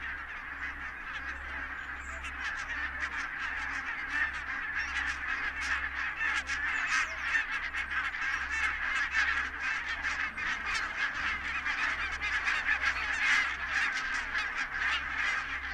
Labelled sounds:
Barnacle Goose (Branta leucopsis)